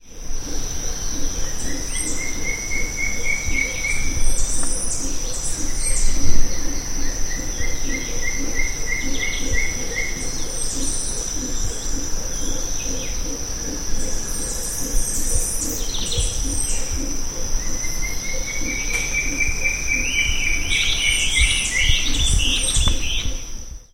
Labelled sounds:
Cocoa Woodcreeper (Xiphorhynchus susurrans)
- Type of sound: song
- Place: Reserva Natural Cauquitá, Colombia
- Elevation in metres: 1100
- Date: 2018-04-25 09:00
- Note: Se escuchan de fondo algunos monos aulladores